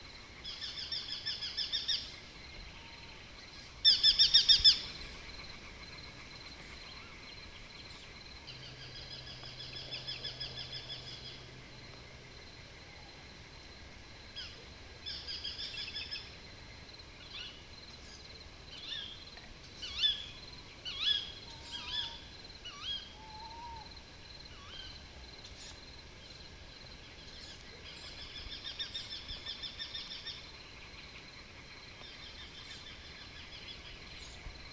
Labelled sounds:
Eurasian Hobby (Falco subbuteo)
- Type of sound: alarm call
- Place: Benna, BI, Italy
- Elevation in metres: 300
- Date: 2010-05-15